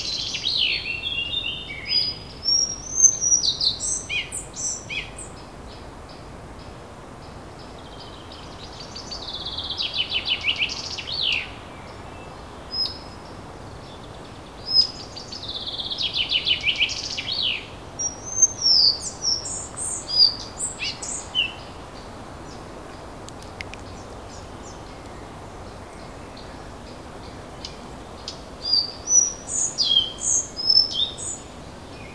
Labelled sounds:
Collared Flycatcher (Ficedula albicollis)
- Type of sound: song